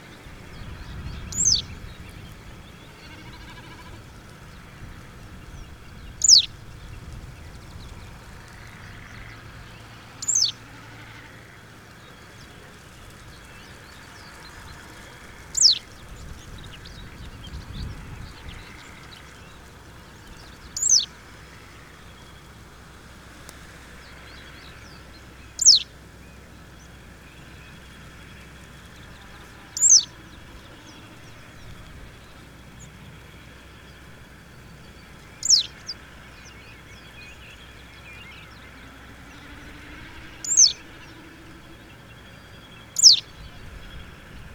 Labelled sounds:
Citrine Wagtail (Motacilla citreola)
- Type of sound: call
- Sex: male
- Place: Knyszyn Forest, Poland
- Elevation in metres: 150
- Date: 2014-05-25 06:30